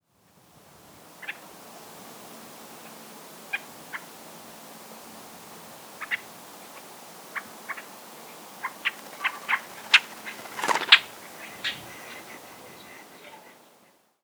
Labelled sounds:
Rusty Blackbird (Euphagus carolinus)
- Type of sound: call
- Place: Kenai National Wildlife Refuge, Soldotna, Kenai Peninsula Borough, Alaska, United States
- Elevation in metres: 60
- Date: 2023-07-31 13:00